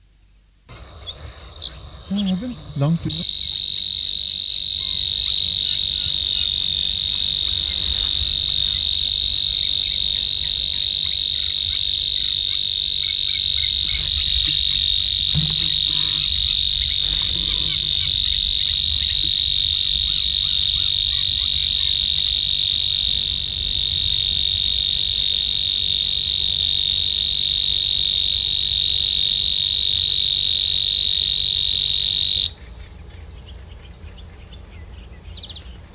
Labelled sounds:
Savi's Warbler (Locustella luscinioides)
- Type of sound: song